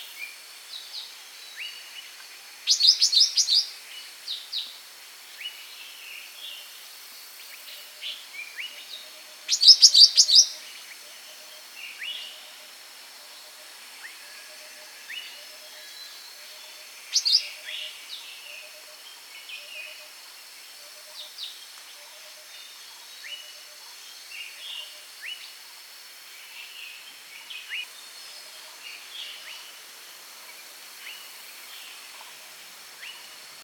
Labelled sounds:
Javan Leafbird (Chloropsis cochinchinensis)